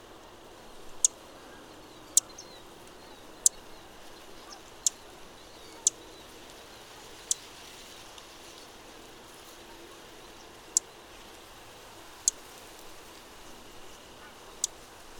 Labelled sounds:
LeConte's Sparrow (Ammospiza leconteii)